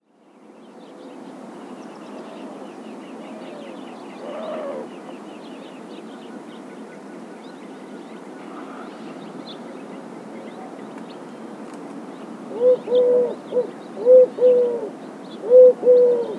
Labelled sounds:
Eurasian Collared Dove (Streptopelia decaocto)
- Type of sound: growl song and wing whistle, song
- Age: adult
- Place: Templeton, San Luis Obispo County, California, United States
- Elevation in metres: 260
- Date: 2022-07-25 8:30
- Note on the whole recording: Listen here for the coo song, wing flutter, and growl song all together in a row: 0:36.0 . Microphone set up on roof through window ceiling vent, left to record remotely. (Sennheiser ME66 shotgun mic, Marantz PMD 661)